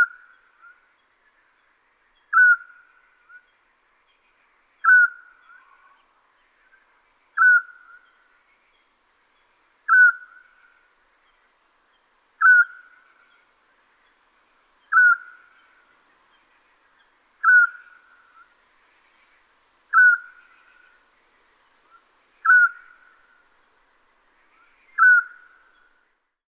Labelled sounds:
Eurasian Scops Owl (Otus scops)
- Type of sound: duet